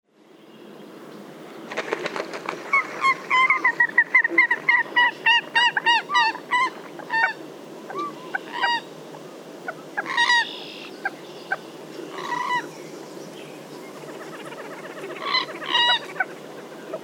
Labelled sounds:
Common Gallinule (Gallinula galeata)
- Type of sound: call
- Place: Baie-du-Febvre, Nicolet-Yamaska, Québec, Canada
- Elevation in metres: 10
- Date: 2018-06-20 06:05